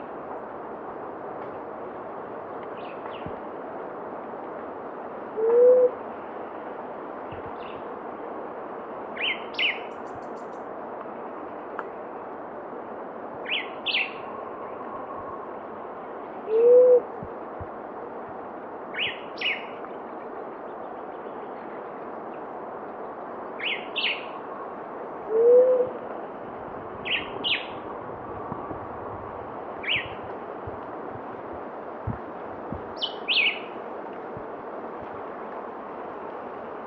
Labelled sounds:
Blue-headed Quail-Dove (Starnoenas cyanocephala)
- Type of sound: song